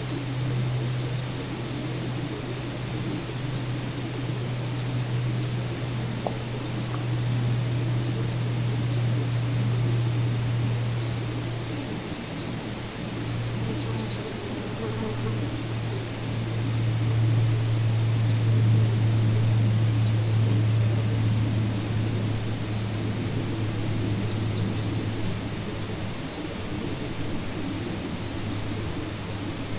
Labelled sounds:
Tablas Fantail (Rhipidura sauli)
- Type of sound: masl call